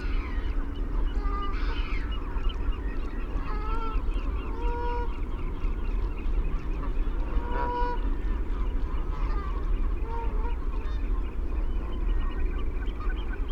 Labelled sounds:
Canada Goose (Branta canadensis)
- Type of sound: call